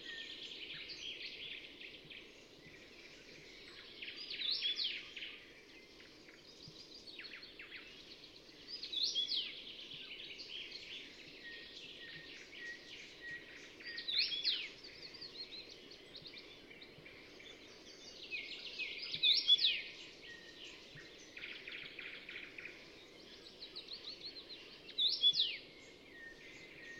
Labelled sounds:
Common Rosefinch (Carpodacus erythrinus)
- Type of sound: song